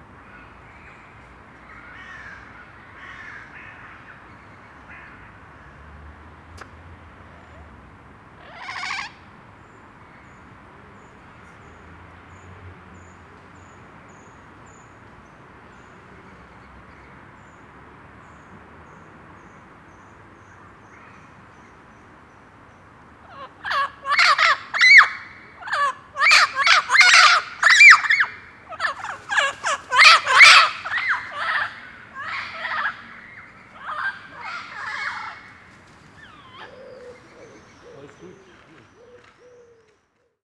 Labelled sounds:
Yellow-headed Amazon (Amazona oratrix)
- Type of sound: call
- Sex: female, male
- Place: Stuttgart, Unterer Schlossgarten, Baden-Württemberg, Germany
- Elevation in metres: 220
- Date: 2018-07-15 08:18
- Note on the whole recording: Kirke & Quetzi perched in a bush, cracking and eating hazelnuts. Then they fly to another perch nearby. "Swabian" Yellow-headed Amazon (Amazona oratrix) in Stuttgart / Germany